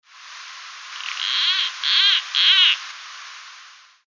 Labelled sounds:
White-tipped Plantcutter (Phytotoma rutila)
- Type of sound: song
- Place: Tilcara, Jujuy, Argentina
- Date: 2005-01-28